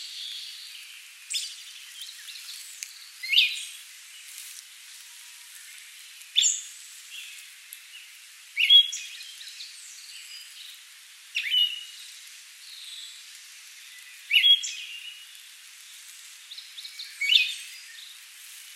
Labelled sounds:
Siberian Thrush (Geokichla sibirica)
- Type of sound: song